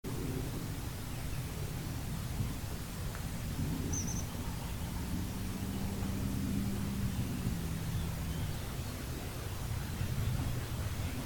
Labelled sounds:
European Crested Tit (Lophophanes cristatus)
- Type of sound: call
- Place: Helsinki, Santahamina, Finland
- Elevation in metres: 10
- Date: 2023-06-11 07:38